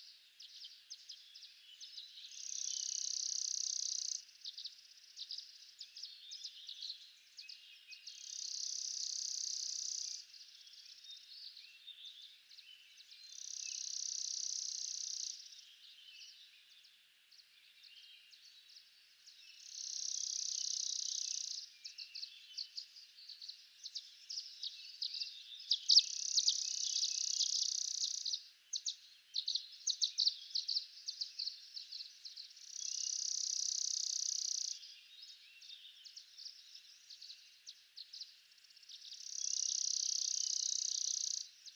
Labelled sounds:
Chipping Sparrow (Spizella passerina)
- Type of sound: song